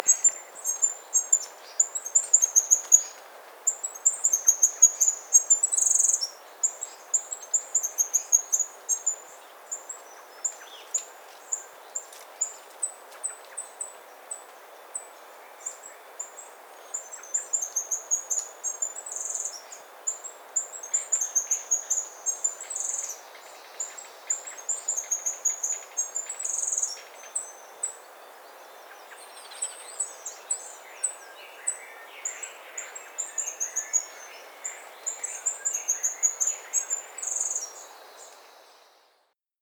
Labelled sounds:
Blue-winged Mountain Tanager (Anisognathus somptuosus)
- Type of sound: song
- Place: El Palmar - arriba del Silencio, Corregimiento de Juntas, Ibagué, Tolima, Colombia
- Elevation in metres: 2600
- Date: 2020-08-26 09:30